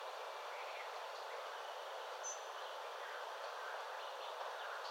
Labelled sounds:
Spotted Flycatcher (Muscicapa striata)
- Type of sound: nocturnal flight call
- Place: Arrondissement de Compiègne (near Candor), Oise, Hauts-de-France, France
- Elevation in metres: 70
- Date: 2022-05-17 01:30
- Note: Bonjour, Un cri nocturne de Muscicapidae (0.12 ms) : il me semble trop bas en fréquence pour un Rougegorge familier, donc je penche pour un Gobemouche gris (Muscicapa striata). Par contre, je trouve étrange la forme du cri, avec des fines modulations... A Muscicapidae nocturnal call (0.12 ms) : the frequency seems too low in comparison with a Robin call, so I think it's a Spotted flycatcher (Muscicapa striata). However, it shape is strange because of modulations... Nocmig : enregistreur Zoom H5, micros omnidirectionnels (stéréo), high pass filter 500 Hz Habitat : village, openfields, boisements